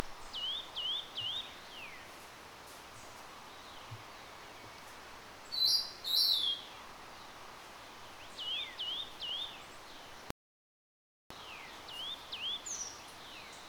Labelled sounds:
Eurasian Nuthatch (Sitta europaea)
- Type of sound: song
- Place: Lalashan, Taiwan
- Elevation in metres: 1600
- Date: 2021-04-06 16:30